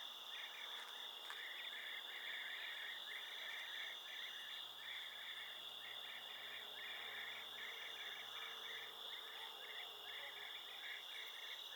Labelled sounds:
European Bee-eater (Merops apiaster)
- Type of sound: nocturnal flight call